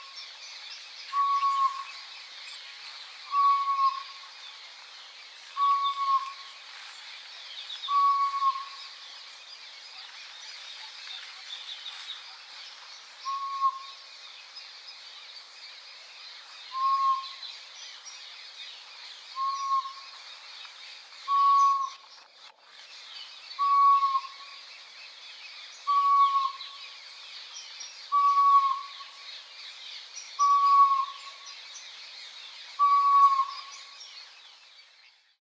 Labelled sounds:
Red-chested Owlet (Glaucidium tephronotum)
- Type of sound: call